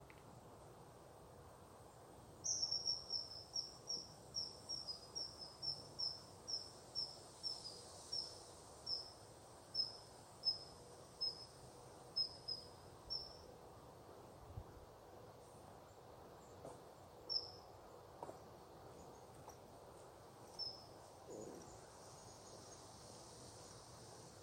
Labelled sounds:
Common Kingfisher (Alcedo atthis)
- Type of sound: call
- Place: Stockholm, Stockholm Municipality, Stockholms län, Sweden
- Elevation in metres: 10
- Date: 2020-09-02 12:00